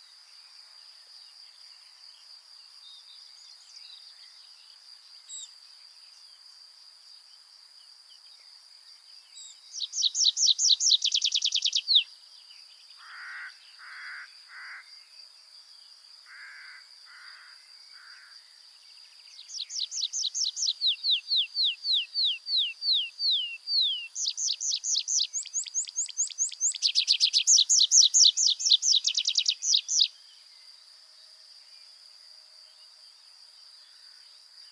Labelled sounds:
Tree Pipit (Anthus trivialis)